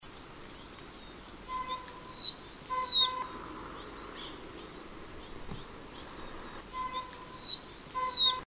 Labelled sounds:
Blue-winged Minla (Actinodura cyanouroptera)
- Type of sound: call
- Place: Sattal, Nainital, Uttarakhand, India
- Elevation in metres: 1300
- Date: 2013-05-17 11:30